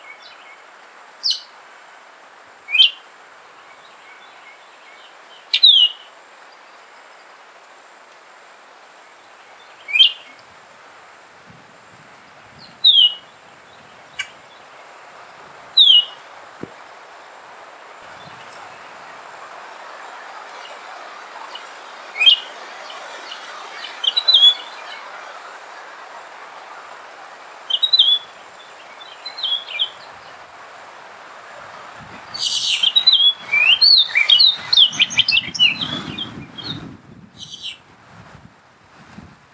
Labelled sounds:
Orchard Oriole (Icterus spurius)
- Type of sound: call, song, song phrase
- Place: St. Marks National Wildlife Refuge, Florida, Wakulla County, Florida, United States
- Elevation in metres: 0
- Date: 2020-04-30 11:30